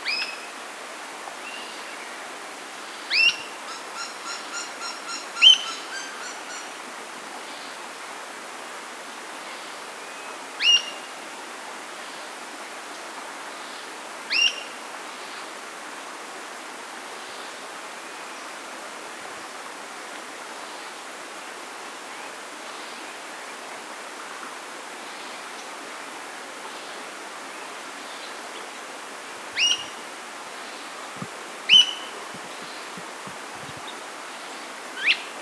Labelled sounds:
Nutting's Flycatcher (Myiarchus nuttingi)
- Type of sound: call